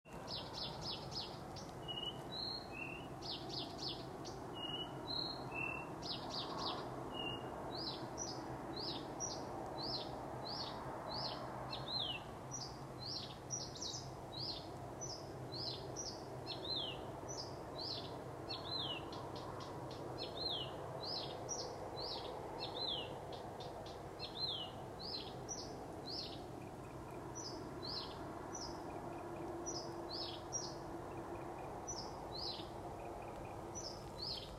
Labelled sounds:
Blyth's Reed Warbler (Acrocephalus dumetorum)
- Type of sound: song
- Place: Linköping, Linköping Municipality, Östergötland County, Sweden
- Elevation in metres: 20
- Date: 2022-06-24 00:30